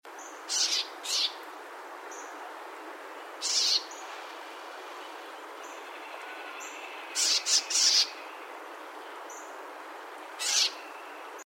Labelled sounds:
House Wren (Troglodytes aedon)
- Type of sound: call
- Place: Elkins Park, PA, United States
- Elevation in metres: 50
- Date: 2008-04-26